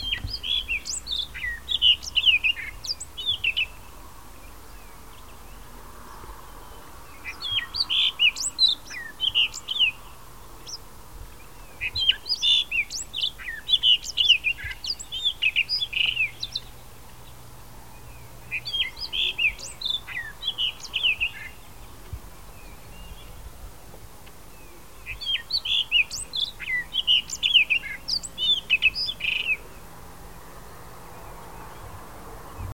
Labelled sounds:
Cape Rock Thrush (Monticola rupestris)
- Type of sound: song
- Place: Grahamstown, Western District, Eastern Cape, South Africa
- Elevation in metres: 700
- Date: 2014-09-14 10:30
- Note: The bird was sitting at the top of an Acacia Karoo tree and singing